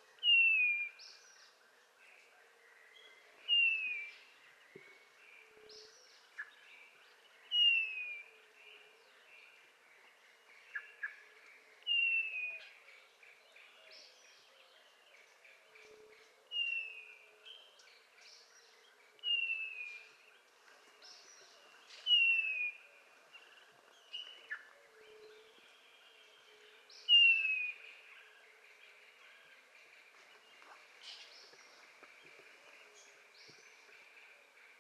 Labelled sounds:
Rufous-backed Thrush (Turdus rufopalliatus)
- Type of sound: call